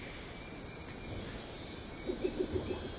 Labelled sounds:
Spectacled Owl (Pulsatrix perspicillata)
- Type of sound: song
- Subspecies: chapmani
- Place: Punta Uva, Limón, Costa Rica
- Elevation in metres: 10
- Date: 2017-02-08 05:00